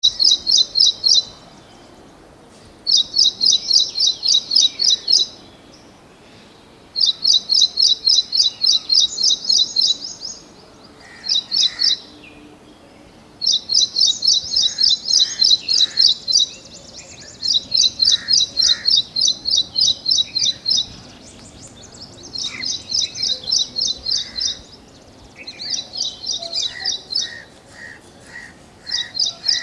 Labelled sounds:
Ashy Prinia (Prinia socialis)
- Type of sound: song
- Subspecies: stewarti
- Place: The Estate, Sultanpur, Delhi, India
- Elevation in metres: 300
- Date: 2011-03-14